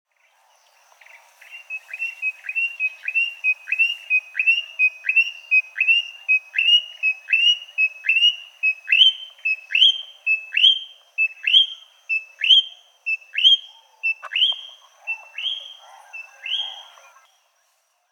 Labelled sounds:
White-browed Robin-Chat (Cossypha heuglini)
- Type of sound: song
- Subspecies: heuglini
- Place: Maasai Education Centre, Narok County, Kenya
- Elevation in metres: 1850
- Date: 2017-03-23 18:30